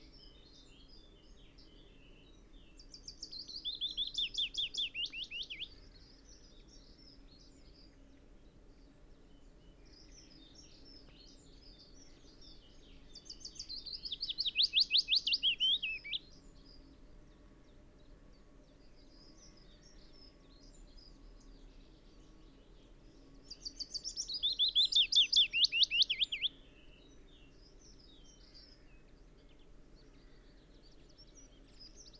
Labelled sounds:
Willow Warbler (Phylloscopus trochilus)
- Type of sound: song
- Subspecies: trochilus
- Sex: male
- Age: adult
- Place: Ryedale District (near West Lutton), North Yorkshire, England, United Kingdom
- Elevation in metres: 90
- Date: 2022-05-08 07:06